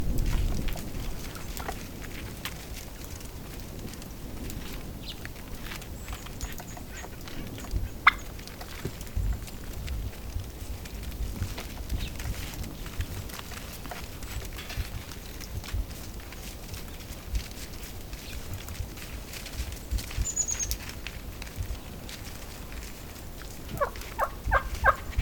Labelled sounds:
Wild Turkey (Meleagris gallopavo)
- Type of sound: call
- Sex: male
- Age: adult
- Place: Santa Rita Lodge (near Madera Canyon), Santa Cruz County, Arizona, United States
- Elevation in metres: 1500
- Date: 2021-01-28 09:45